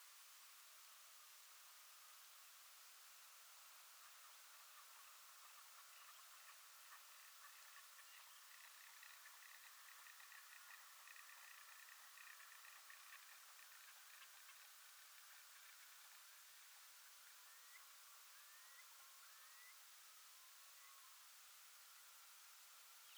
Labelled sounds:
Campbell Teal (Anas nesiotis)
- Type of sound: nocturnal flight call
- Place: Stepnoy, Sozak, South Kazakhstan Province, Kazakhstan
- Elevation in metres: 260
- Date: 2022-04-16 03:39